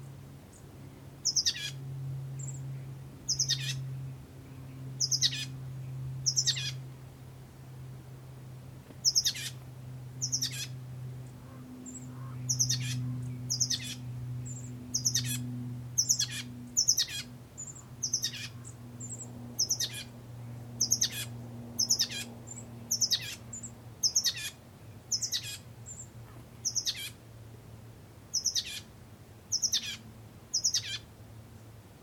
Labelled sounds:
Oak Titmouse (Baeolophus inornatus)
- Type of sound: song